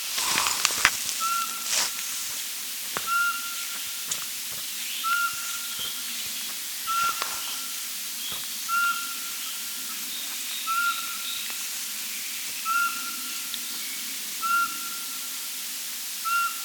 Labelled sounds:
Eurasian Pygmy Owl (Glaucidium passerinum)
- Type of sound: song
- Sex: male
- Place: Netherlands
- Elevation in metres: 100
- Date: 2021-04-12 20:50